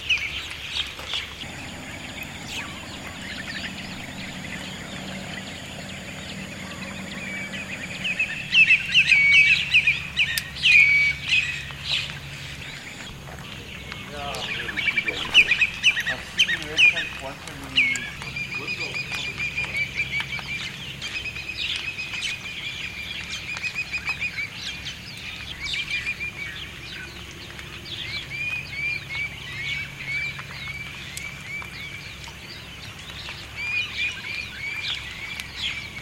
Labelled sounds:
Common Redshank (Tringa totanus)
- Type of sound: call